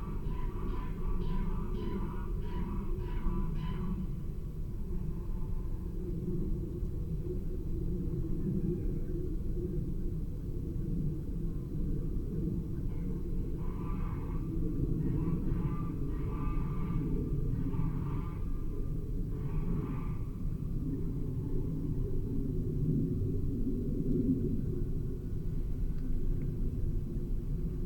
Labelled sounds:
Tawny Owl (Strix aluco)
- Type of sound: call